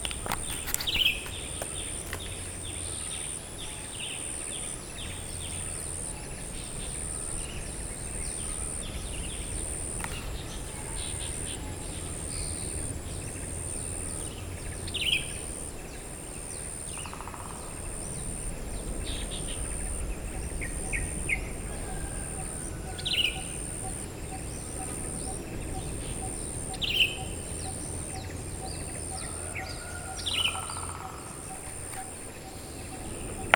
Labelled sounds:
Sooty-headed Bulbul (Pycnonotus aurigaster)
- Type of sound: song
- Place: Meru Betiri National Park Java, Indonesia
- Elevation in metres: 5
- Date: 2017-09-08 07:30